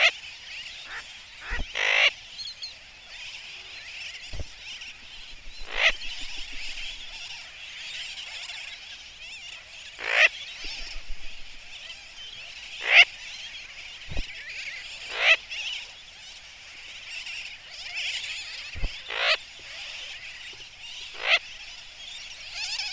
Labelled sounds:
Sooty Tern (Onychoprion fuscatus)
- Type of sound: call